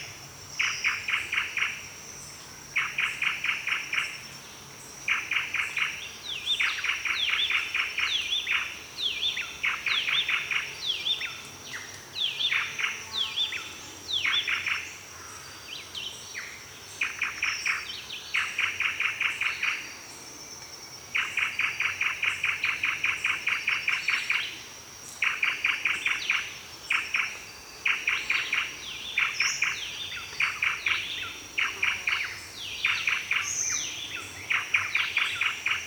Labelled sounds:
Blue-backed Manakin (Chiroxiphia pareola)
- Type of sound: call